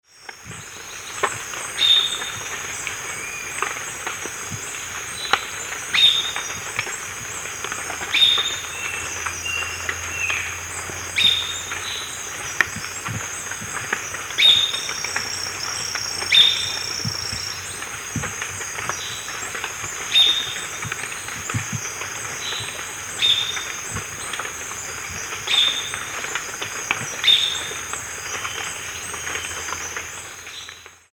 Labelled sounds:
Zeledon's Antbird (Percnostola zeledoni)
- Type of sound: call
- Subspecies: berlepschi
- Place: Pichincha: Río Silanche N Simón Bolívar, Ecuador
- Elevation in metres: 450
- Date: 1996-01-06 07:30